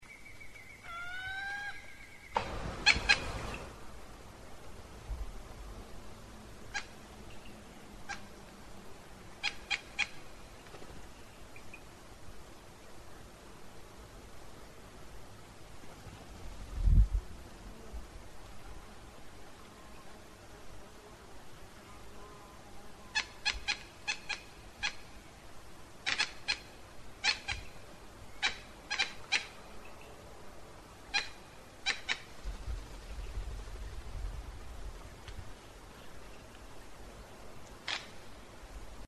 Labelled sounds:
Grey-breasted Mountain Toucan (Andigena hypoglauca)
- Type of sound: call, song
- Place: Reserva Tapichalaca, Valladolid, Zamora-Chinchipe, Ecuador
- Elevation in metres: 2600
- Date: 2005-12-22 11:05